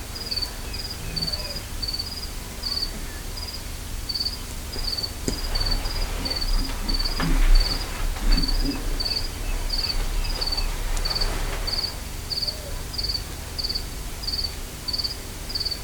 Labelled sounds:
Verreaux's Eagle-Owl (Bubo lacteus)
- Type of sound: call